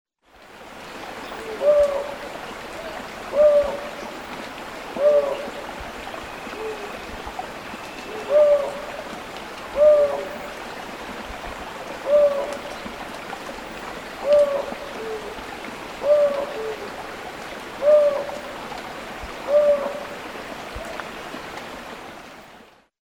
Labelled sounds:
Rufous-banded Owl (Strix albitarsis)
- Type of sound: call
- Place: Napo: 'Cabañas San Isidro', 1-2 km SW Cosanga, Ecuador
- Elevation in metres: 2100